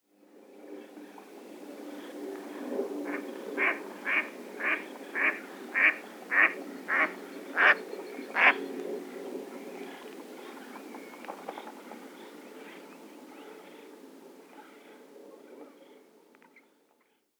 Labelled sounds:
Mallard (Anas platyrhynchos)
- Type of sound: call
- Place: Santa Margarita Lake, San Luis Obispo, California, United States
- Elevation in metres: 400
- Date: 2020-02-09 8:16
- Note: Long call in flight with wing sounds. Recorded with Sennheiser ME 62 mic, in a 24 inch Roché Parabola, with a Marantz PMD 661 digital recorder